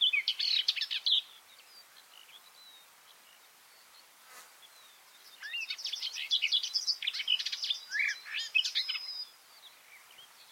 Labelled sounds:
Garden Warbler (Sylvia borin)
- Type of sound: song